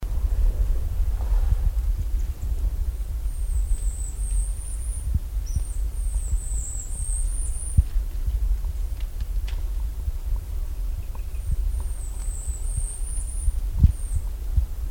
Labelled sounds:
Tanager Finch (Oreothraupis arremonops)
- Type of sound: song
- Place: Pichincha: Tandayapa ridge 3 km SSW Tandayapa, Ecuador
- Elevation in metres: 2250
- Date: 2003-11-13 10:45